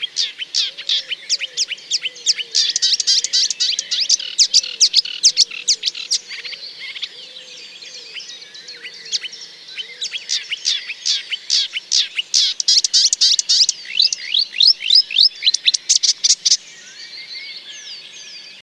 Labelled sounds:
Marsh Warbler (Acrocephalus palustris)
- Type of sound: song